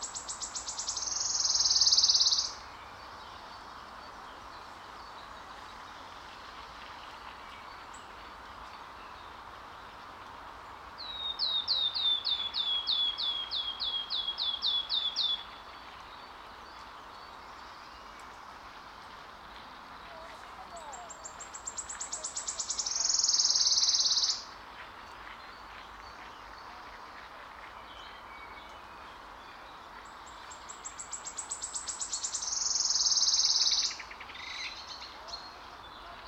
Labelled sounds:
Wood Warbler (Phylloscopus sibilatrix)
- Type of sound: song